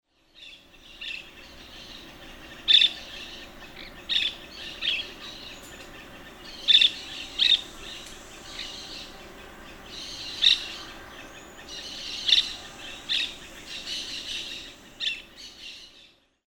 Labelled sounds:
Grey-cheeked Parakeet (Brotogeris pyrrhoptera)
- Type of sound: call
- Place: Guayas: Cerro Blanco, Ecuador
- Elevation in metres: 300